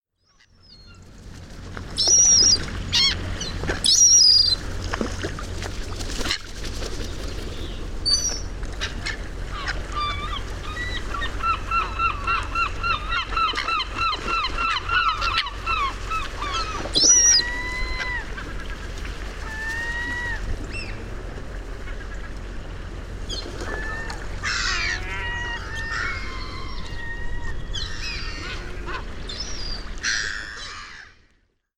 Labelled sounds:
European Herring Gull (Larus argentatus)
- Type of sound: call
- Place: Cobh, Cork, County Cork, Ireland
- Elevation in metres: 0
- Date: 2020-12-31 07:00